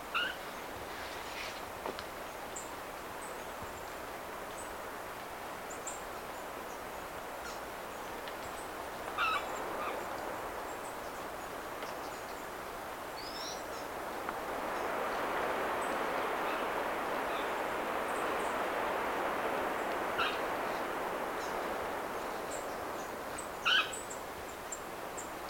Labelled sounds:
Fuertes's Parrot (Hapalopsittaca fuertesi)